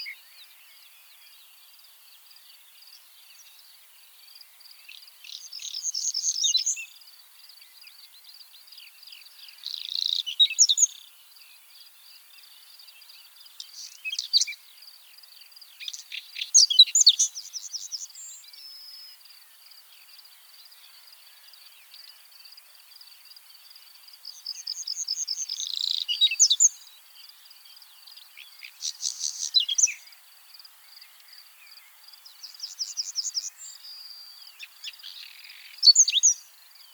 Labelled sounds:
Whinchat (Saxicola rubetra)